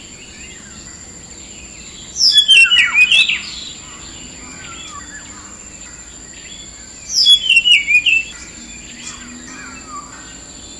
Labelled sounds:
Mangrove Blue Flycatcher (Cyornis rufigastra)
- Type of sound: song
- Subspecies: rufigastra
- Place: Kuala Selangor, Selangor, Malaysia
- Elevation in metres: 20
- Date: 2014-07-24 09:00